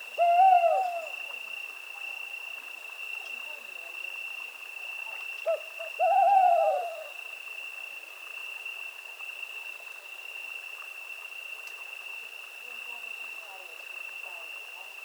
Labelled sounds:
Tawny Owl (Strix aluco)
- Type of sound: call